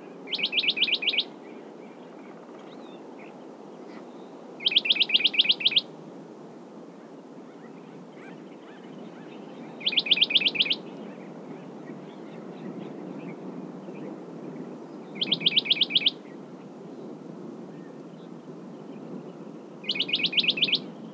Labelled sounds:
Oak Titmouse (Baeolophus inornatus)